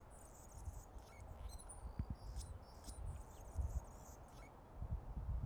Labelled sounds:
Anna's Hummingbird (Calypte anna)
- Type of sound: song
- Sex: male
- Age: adult
- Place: Sedona, Coconino County, Arizona, United States
- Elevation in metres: 1300
- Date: 2021-04-28